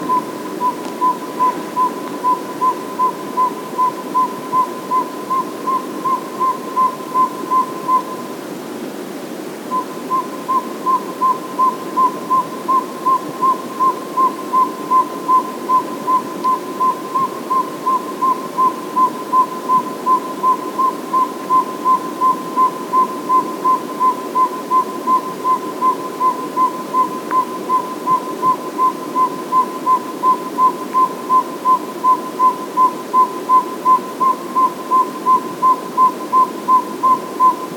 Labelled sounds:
Northern Saw-whet Owl (Aegolius acadicus)
- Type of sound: song
- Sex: male
- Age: adult
- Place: Cedar Spring, San Gabriel Mountains, Los Angeles County, California, United States
- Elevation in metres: 2100
- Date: 2020-04-28 22:01
- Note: Spontaneous and relatively rapid male advertising toots. Equipment: Sony PCM-M10, Sennheiser ME62, and a Telinga 22 inch parabola hand-held